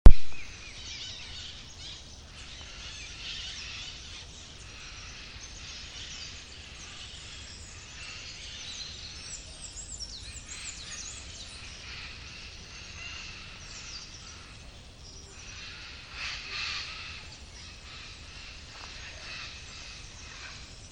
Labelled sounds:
Chestnut-fronted Macaw (Ara severus)
- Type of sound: flight call, song
- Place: PN Henry Pittier, Aragua, Venezuela
- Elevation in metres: 550
- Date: 2016-01-21 06:50
- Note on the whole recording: Grupo grande, alimentándose de frutos de Hura crepitans, dosel